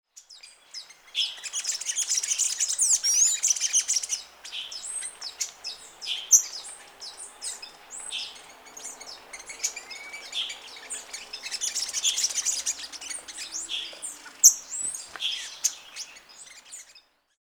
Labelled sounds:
Golden-chevroned Tanager (Thraupis ornata)
- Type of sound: alarm call, song
- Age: adult
- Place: Casa da Tati, Patrimonio da Penha-ES, Espírito Santo, Brazil
- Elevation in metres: 850
- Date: 2020-06-22 07:30